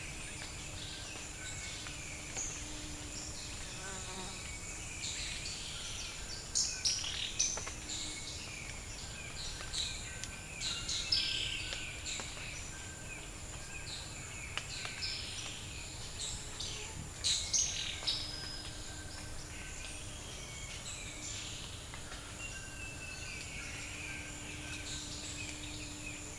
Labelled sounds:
Golden-headed Manakin (Ceratopipra erythrocephala)